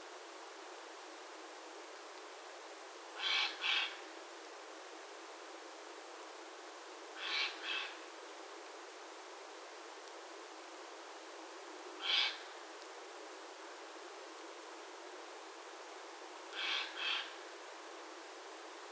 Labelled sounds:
Eurasian Jay (Garrulus glandarius)
- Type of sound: call